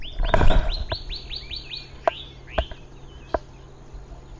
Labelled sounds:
Red-faced Cisticola (Cisticola erythrops)
- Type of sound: song
- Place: Wild Fig Farm, Wild Fig Country Estate, South Africa
- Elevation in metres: 900
- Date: 2018-12-29 10:30